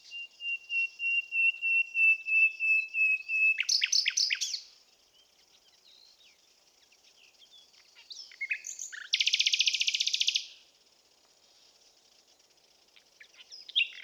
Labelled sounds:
Common Nightingale (Luscinia megarhynchos)
- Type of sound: song